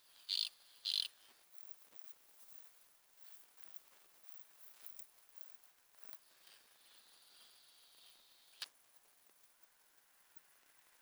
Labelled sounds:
Lost Bright Bush-cricket (Poecilimon amissus)
- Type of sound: calling song
- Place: Arrondissement d'Istres (near Vitrolles), Bouches-du-Rhone, Provence-Alpes-Côte d'Azur, France
- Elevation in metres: 110
- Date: 2023-06-02 22:30